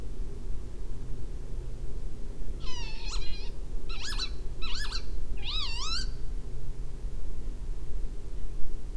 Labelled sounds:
Northern Lapwing (Vanellus vanellus)
- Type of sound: nocturnal flight call
- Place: Minnertsga, Waadhoeke, Friesland, Netherlands
- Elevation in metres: 0
- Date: 2023-09-02 02:30